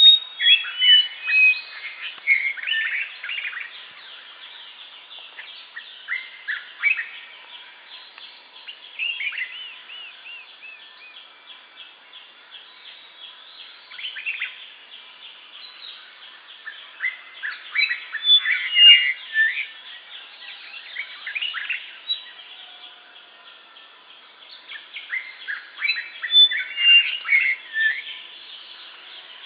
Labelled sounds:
Brown-throated Wattle-eye (Platysteira cyanea)
- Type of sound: song